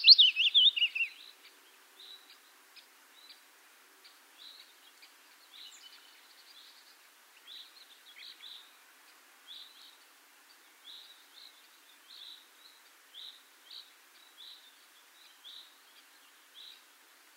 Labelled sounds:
Willow Warbler (Phylloscopus trochilus)
- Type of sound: song